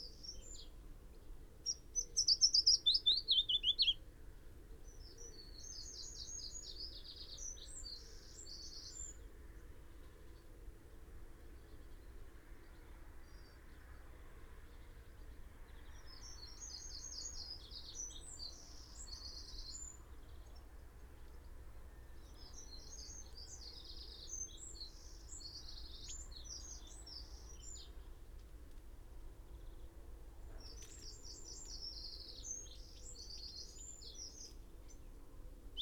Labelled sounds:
Willow Warbler (Phylloscopus trochilus)
- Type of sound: song
- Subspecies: trochilus
- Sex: male
- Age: adult
- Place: Ryedale District, (near Helperthorpe), North Yorkshire, England, United Kingdom
- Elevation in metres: 80
- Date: 2019-08-06 07:09